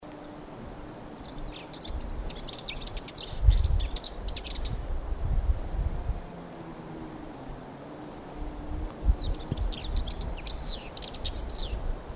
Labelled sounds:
Eastern Subalpine Warbler (Curruca cantillans)
- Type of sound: song
- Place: Plan, Spain
- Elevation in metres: 1175
- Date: 2011-05-04 12:00